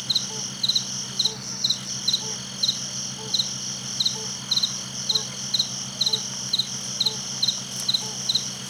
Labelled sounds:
Pallid Scops Owl (Otus brucei)
- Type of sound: song
- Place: Damia, Dair Alla District, Balqa Governorate, Jordan
- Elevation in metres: -290
- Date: 2023-04-04 21:40